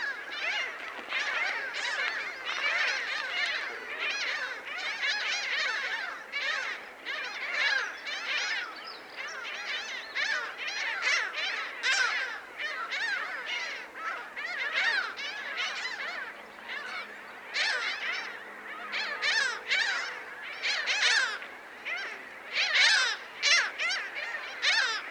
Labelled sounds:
Mediterranean Gull (Ichthyaetus melanocephalus)
- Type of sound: flight call